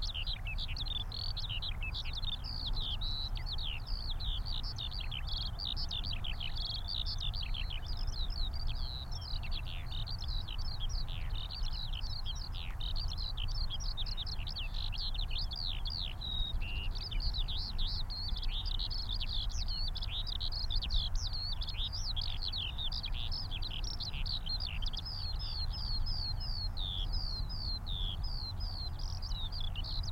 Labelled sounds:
Eurasian Skylark (Alauda arvensis)
- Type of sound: song